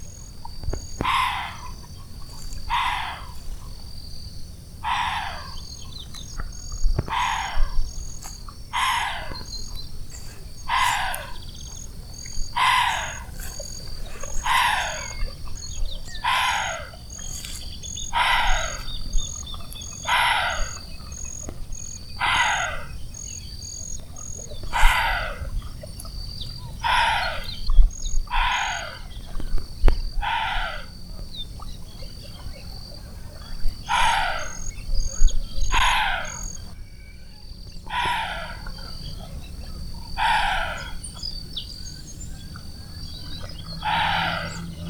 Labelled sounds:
Jabiru (Jabiru mycteria)
- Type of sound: call
- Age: adult
- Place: Piscicultura - Goiânia, Goiânia, Goiás, Brazil
- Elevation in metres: 700
- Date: 2021-03-27 8:54